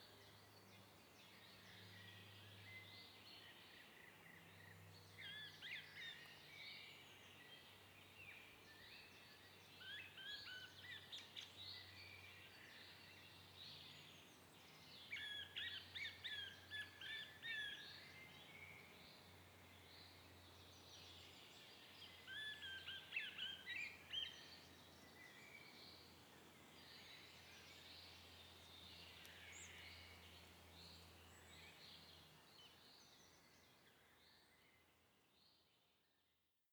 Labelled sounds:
Common Blackbird (Turdus merula)